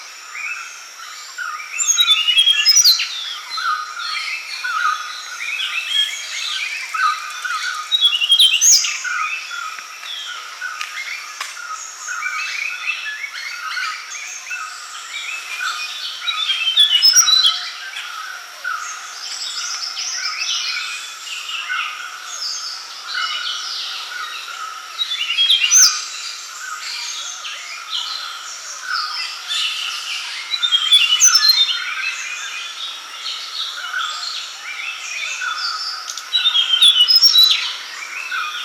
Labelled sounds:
Tickell's Blue Flycatcher (Cyornis tickelliae)
- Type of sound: song
- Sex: male
- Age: adult
- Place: Gangawatakorale (near Kandy), Kandy, Central Province, Sri Lanka
- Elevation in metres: 550
- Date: 2007-03-16 06:30
- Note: One male near Forest Office